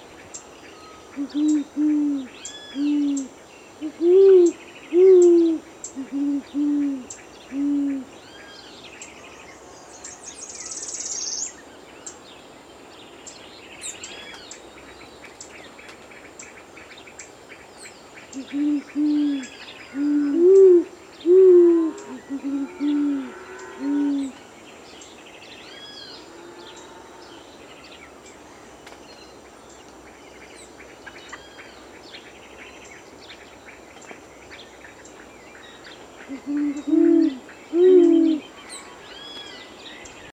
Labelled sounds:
Great Horned Owl (Bubo virginianus)
- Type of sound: song